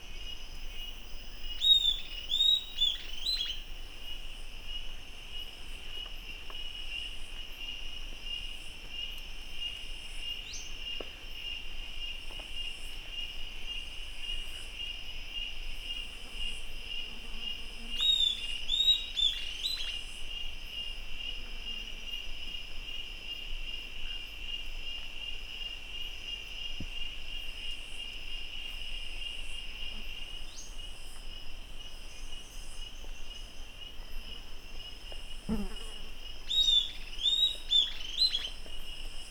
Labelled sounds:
Southern Antpipit (Corythopis delalandi)
- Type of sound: song
- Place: Parque Nacional Iguazu: Sendero Macuco, Argentina
- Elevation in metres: 190
- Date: 2022-12-06 09:26